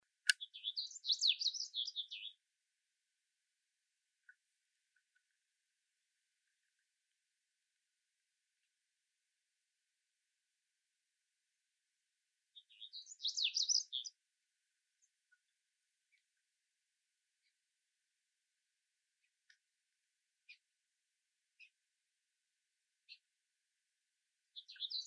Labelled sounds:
Striolated Bunting (Emberiza striolata)
- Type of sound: song
- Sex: male
- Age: adult
- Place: Manzelab, Zahedan, Sistan and Baluchestan Province, Iran
- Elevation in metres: 1700
- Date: 2021-04-21 18:43